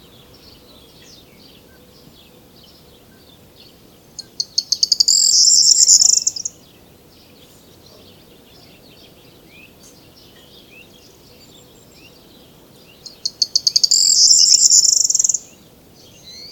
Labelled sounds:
Corn Bunting (Emberiza calandra)
- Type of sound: song